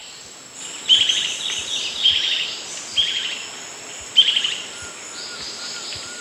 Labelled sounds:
Yellow-throated Flycatcher (Conopias parvus)
- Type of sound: call
- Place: Km 67 area, Bolivar 100 -, Venezuela
- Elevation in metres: 200
- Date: 2002-08-03 10:00